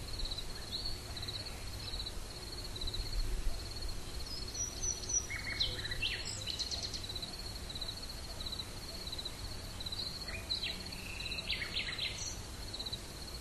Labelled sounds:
Common Nightingale (Luscinia megarhynchos)
- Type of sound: song